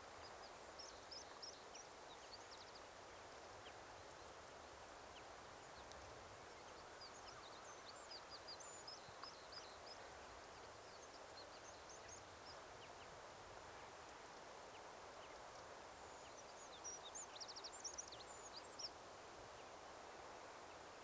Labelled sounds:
Eurasian Wren (Troglodytes troglodytes)
- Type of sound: song